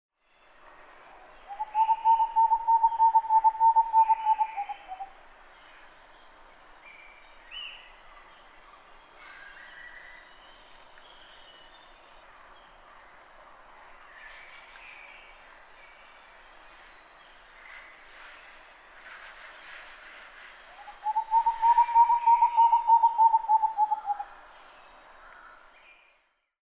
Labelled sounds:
Blue-throated Motmot (Aspatha gularis)
- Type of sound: call
- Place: Rey Tepepul, Sololá, Guatemala
- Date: 2024-02-12 06:00